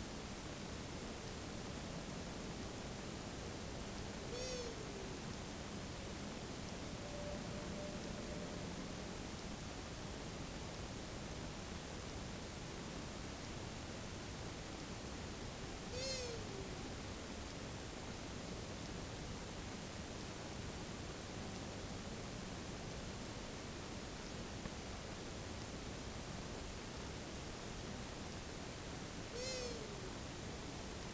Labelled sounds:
Long-eared Owl (Asio otus)
- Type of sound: song